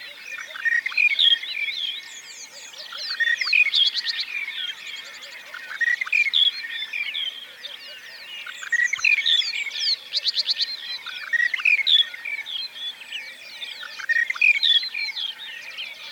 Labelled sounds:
Monotonous Lark (Mirafra passerina)
- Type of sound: song